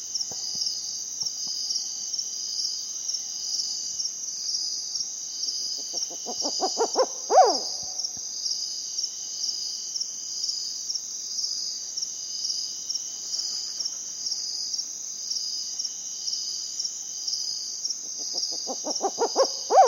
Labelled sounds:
Black-banded Owl (Strix huhula)
- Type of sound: song